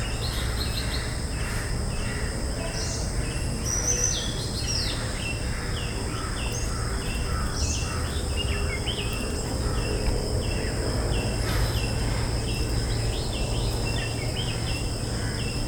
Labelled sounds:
Indian Black-lored Tit (Machlolophus aplonotus)